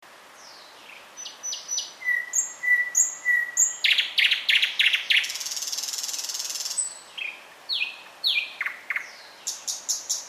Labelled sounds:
Thrush Nightingale (Luscinia luscinia)
- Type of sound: song
- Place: Uppsala, Arike Fyris, Sweden
- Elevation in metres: 100
- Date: 2010-06-03 23:30